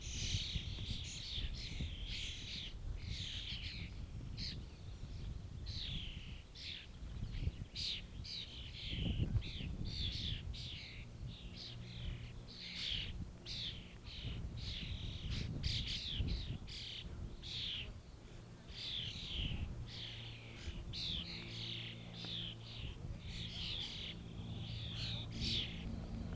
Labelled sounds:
Common Starling (Sturnus vulgaris)
- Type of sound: call